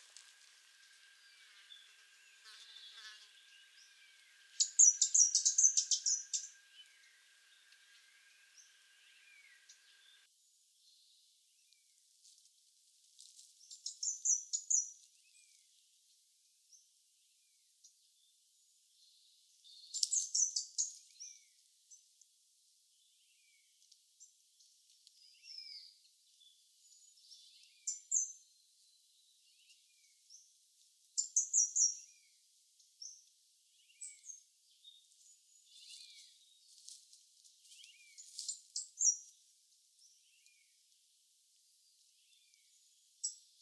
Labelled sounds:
White-winged Tanager (Piranga leucoptera)
- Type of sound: song
- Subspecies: leucoptera
- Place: Limonar, near El Triunfo, Chiapas, Mexico
- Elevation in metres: 900
- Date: 2015-03-28 10:54
- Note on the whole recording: singing while foraging low (5m) in saplings; messy recording, with some movement by me and by horses; some heavy filtering of lower frequencies